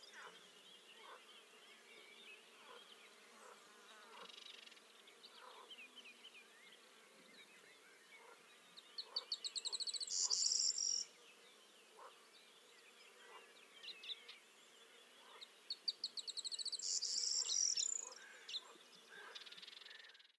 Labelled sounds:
Corn Bunting (Emberiza calandra)
- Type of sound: song